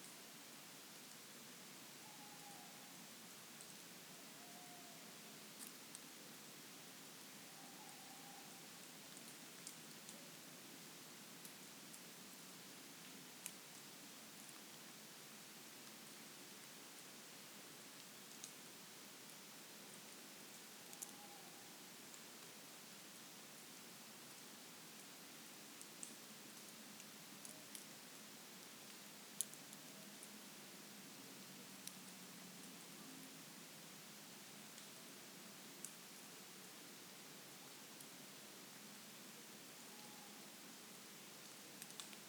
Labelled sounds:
Tawny Owl (Strix aluco)
- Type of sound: song